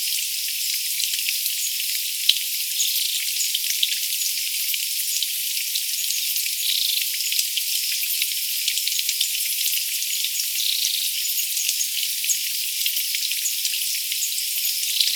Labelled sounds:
Cinnamon Bracken Warbler (Bradypterus cinnamomeus)
- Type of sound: call
- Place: Rock wall, Chita Forest, southern Udzungwa Scarp (btw Funo and Suni camps), Tanzania
- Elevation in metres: 1348
- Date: 2019-07-09 13:48